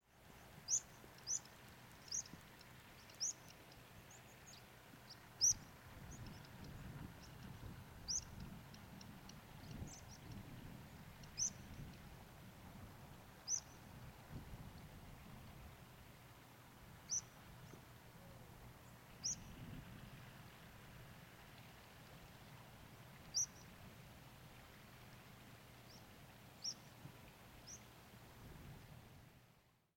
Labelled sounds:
Water Pipit (Anthus spinoletta)
- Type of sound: flight call
- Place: Lixa do Alvão, Vila Pouca de Aguiar, Vila Real, Portugal
- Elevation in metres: 850
- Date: 2021-11-11 08:30